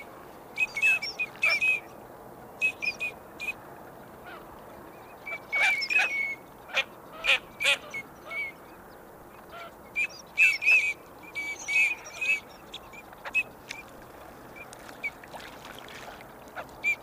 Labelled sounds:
Green-winged Teal (Anas carolinensis)
- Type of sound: call